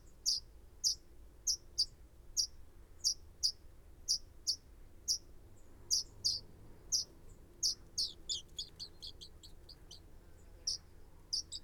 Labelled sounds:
Yellowhammer (Emberiza citrinella)
- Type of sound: call